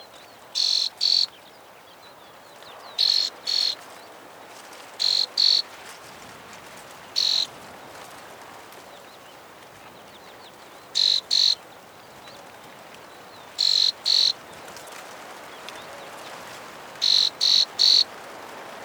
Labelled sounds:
Graceful Prinia (Prinia gracilis)
- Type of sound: alarm call
- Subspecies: gracilis
- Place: Sandafa Al Far, Egypt
- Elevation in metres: 40
- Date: 2012-05-10 11:27
- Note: close to nest side; background: traffic noise